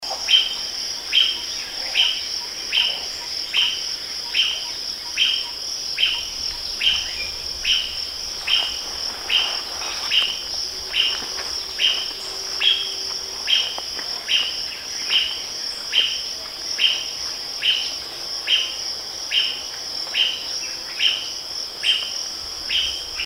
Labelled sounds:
Thick-billed Honeyguide (Indicator conirostris)
- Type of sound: song
- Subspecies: conirostris
- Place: Mount Cameroon, Cameroon
- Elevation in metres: 1100
- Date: 2012-03-27